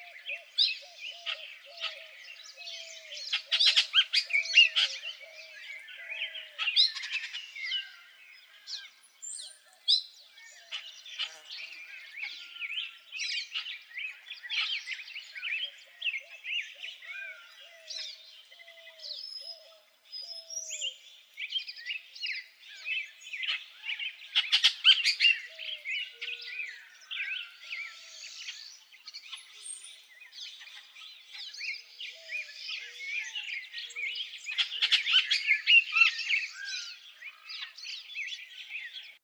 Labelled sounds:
Bullock's Oriole (Icterus bullockii)
- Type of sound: song